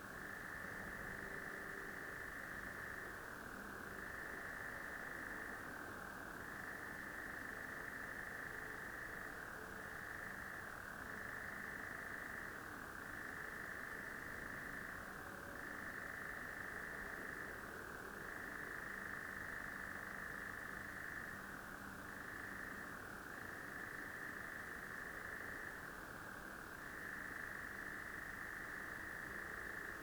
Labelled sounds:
European Nightjar (Caprimulgus europaeus)